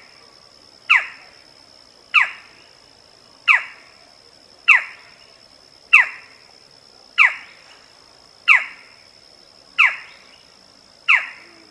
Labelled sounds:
Barred Forest Falcon (Micrastur ruficollis)